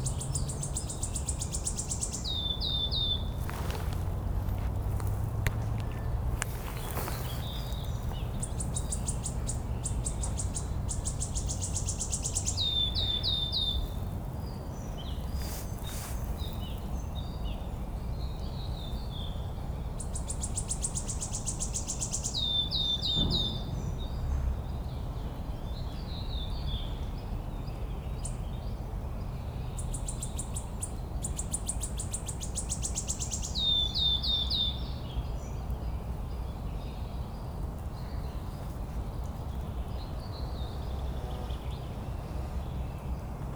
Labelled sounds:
Wood Warbler (Phylloscopus sibilatrix)
- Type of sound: song